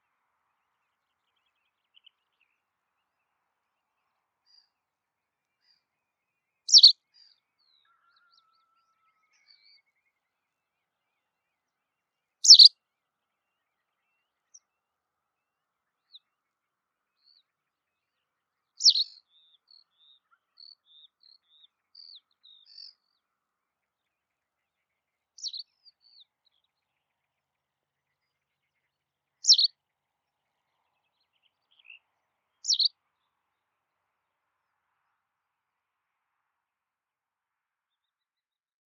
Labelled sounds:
White Wagtail (Motacilla alba)
- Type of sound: call